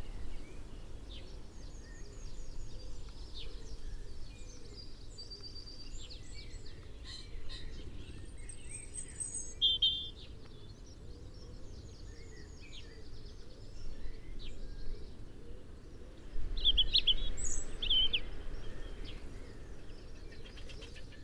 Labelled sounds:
European Robin (Erithacus rubecula)